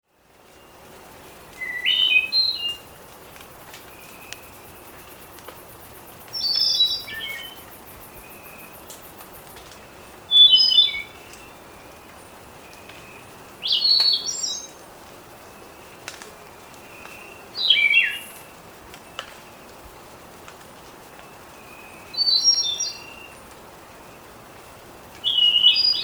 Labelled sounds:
Ruddy-capped Nightingale-Thrush (Catharus frantzii)
- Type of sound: song
- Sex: male
- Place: Cusuco National Park, Honduras
- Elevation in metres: 2000
- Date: 2016-07-30 08:35